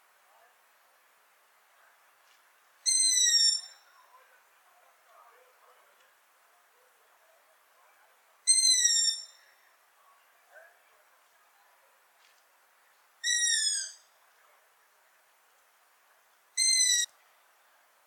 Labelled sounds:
Long-eared Owl (Asio otus)
- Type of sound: begging call